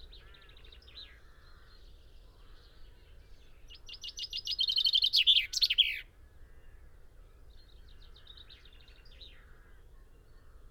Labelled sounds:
Common Chaffinch (Fringilla coelebs)
- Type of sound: song